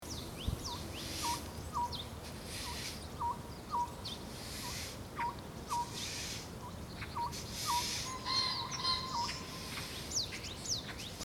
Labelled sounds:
Oriental Scops Owl (Otus sunia)
- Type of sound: song
- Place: Jinshitan, Dalian, Liaoning, China
- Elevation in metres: 100
- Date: 2014-05-01 16:30